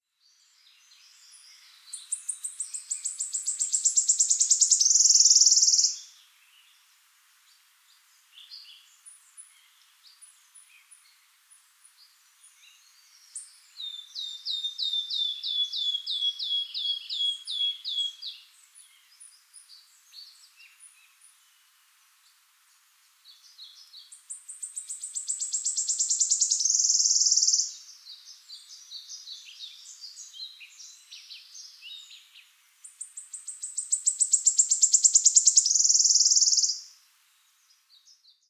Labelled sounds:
Wood Warbler (Phylloscopus sibilatrix)
- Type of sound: song
- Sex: male
- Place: Rheden, Rheden, Gelderland, Netherlands
- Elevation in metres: 80
- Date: 2013-05-05 10:30
- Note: Both song types. 'Piping' song from 0:13. Recording modified slightly (high-pass filtering, noise removal)